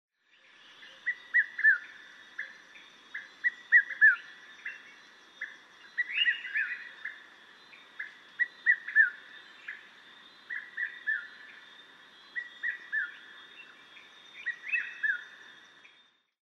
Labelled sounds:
Red-chested Cuckoo (Cuculus solitarius)